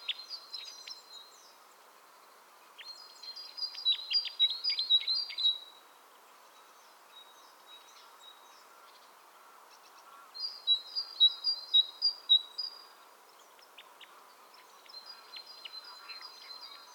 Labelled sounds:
Red Crossbill (Loxia curvirostra)
- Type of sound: song